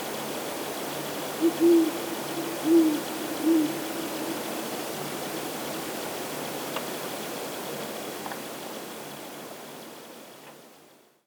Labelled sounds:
Great Horned Owl (Bubo virginianus)
- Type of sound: song